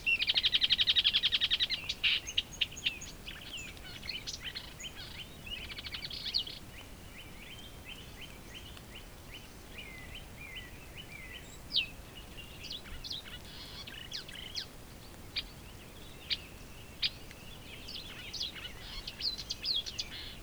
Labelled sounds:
Marsh Warbler (Acrocephalus palustris)
- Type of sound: dawn song